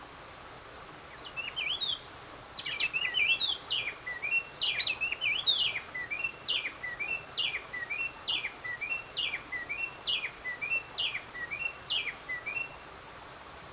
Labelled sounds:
Grey-breasted Wood Wren (Henicorhina leucophrys)
- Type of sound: song
- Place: San Pedro de los Milagros, Antioquia, Colombia
- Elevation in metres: 2582
- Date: 2021-04-14 05:16